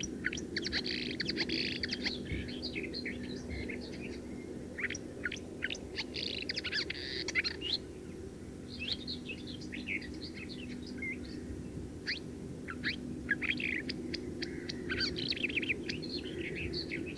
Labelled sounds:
Marsh Warbler (Acrocephalus palustris)
- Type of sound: song